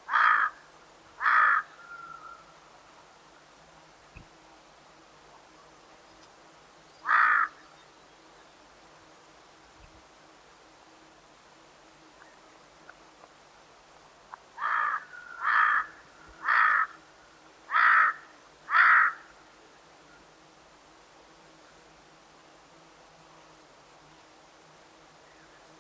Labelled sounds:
Large-billed Crow (Corvus macrorhynchos)
- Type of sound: call